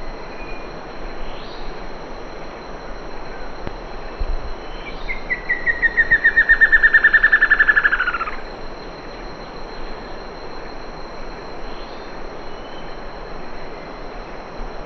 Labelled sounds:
Scarlet-rumped Trogon (Harpactes duvaucelii)
- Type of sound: song